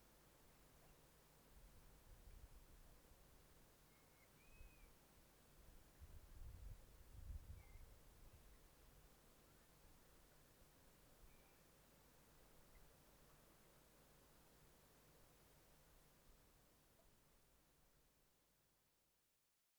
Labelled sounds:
European Golden Plover (Pluvialis apricaria)
- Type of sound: nocturnal flight call